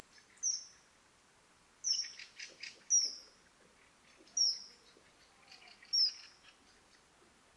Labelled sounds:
Common Kingfisher (Alcedo atthis)
- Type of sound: call
- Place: Miszkowice (near Bukówka), Kamienna Góra County, Lower Silesian Voivodeship, Poland
- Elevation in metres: 550
- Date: 2020-10-10 06:50